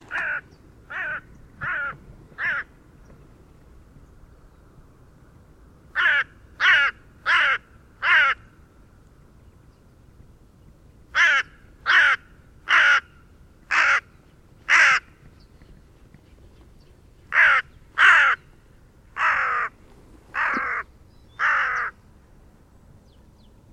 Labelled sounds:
Hooded Crow (Corvus cornix)
- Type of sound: flight call
- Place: Jönköping, Jönköpings län, Sweden
- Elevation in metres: 240
- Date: 2015-03-19 09:00